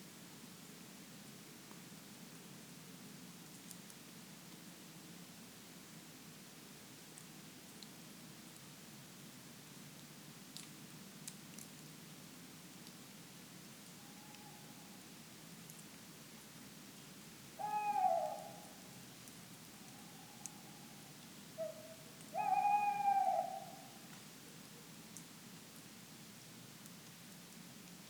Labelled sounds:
Tawny Owl (Strix aluco)
- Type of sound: song